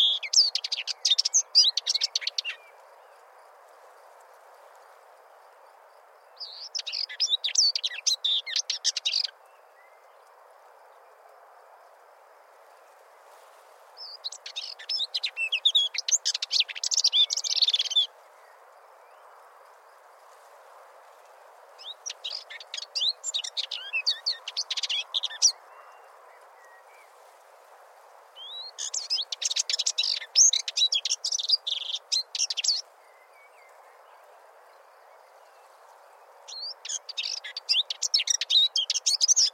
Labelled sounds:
Western Subalpine Warbler (Curruca iberiae)
- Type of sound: song